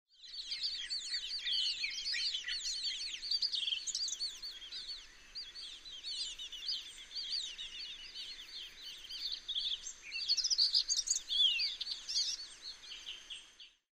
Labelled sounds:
Black-and-white Mannikin (Spermestes bicolor)
- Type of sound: call
- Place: Ruhija, Bwindi Impenetrable Forest, Kisoro, Western Region, Uganda
- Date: 2022-06-29 15:00